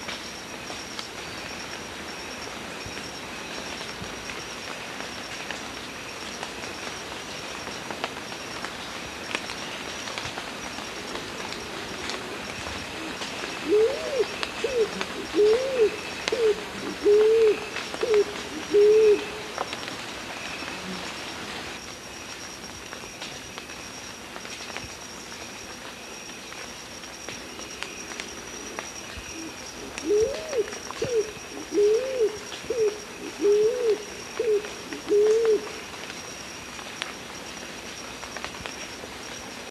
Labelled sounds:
Scaled Pigeon (Patagioenas speciosa)
- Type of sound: song